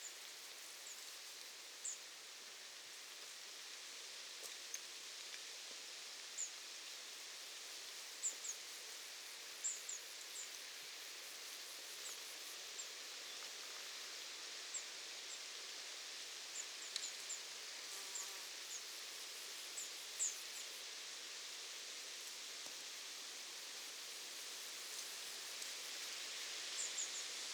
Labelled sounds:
Olive-backed Pipit (Anthus hodgsoni)
- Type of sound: call